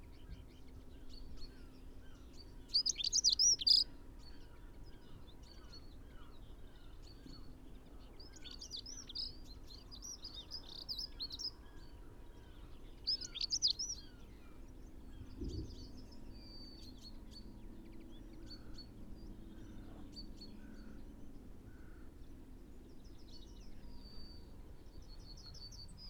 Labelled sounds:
Dunnock (Prunella modularis)
- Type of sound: song
- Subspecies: occidentalis
- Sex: male
- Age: adult
- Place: Ryedale District (near Helperthorpe), North Yorkshire, England, United Kingdom
- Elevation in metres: 90
- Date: 2022-03-09 07:26